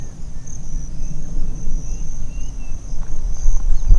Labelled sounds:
Striped Cuckoo (Tapera naevia)
- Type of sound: song
- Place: Los Molles, Córdoba, Argentina
- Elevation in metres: 950
- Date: 2015-03-05 07:30
- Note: The landscape was dry montane forest, and because the birds was far away the song is very soft. The song reminds Nothoprocta cinerascens, in terms of frequency (aprox. 2.5 kHz), but the structure is different of the regular song of that species